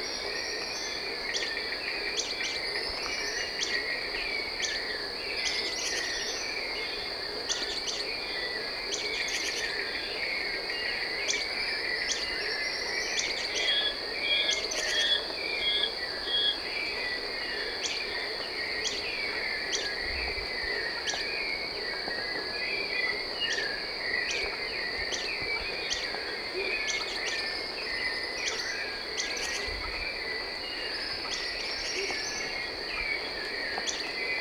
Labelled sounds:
Coopmans's Elaenia (Elaenia brachyptera)
- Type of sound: dawn song